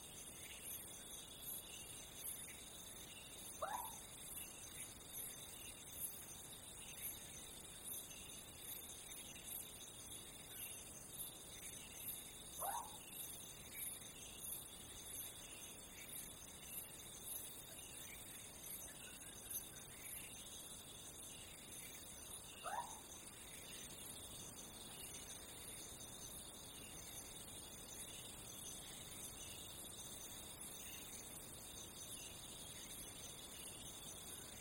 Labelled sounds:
Sunda Scops Owl (Otus lempiji)